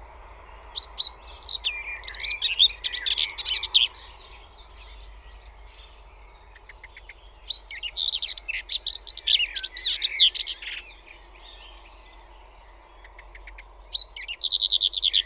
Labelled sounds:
Common Whitethroat (Curruca communis)